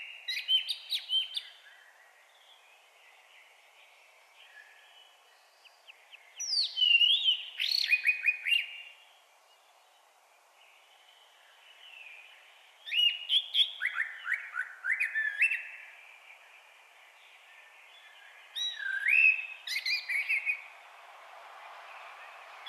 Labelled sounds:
Chinese Blackbird (Turdus mandarinus)